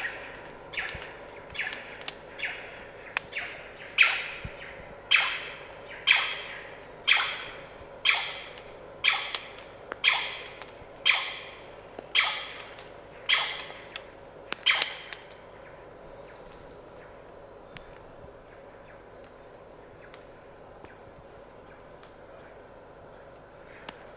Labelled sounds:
Crested Coua (Coua cristata)
- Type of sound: call